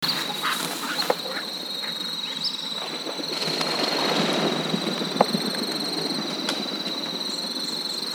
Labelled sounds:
Muscovy Duck (Cairina moschata)
- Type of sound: alarm call
- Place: Reserva, Paraná, Brazil
- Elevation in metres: 600
- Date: 2020-07-12 06:30
- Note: FCF 2865